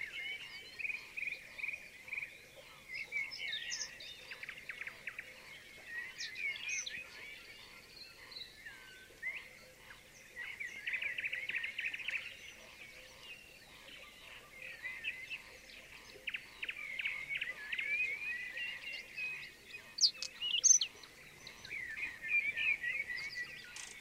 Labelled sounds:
Whinchat (Saxicola rubetra)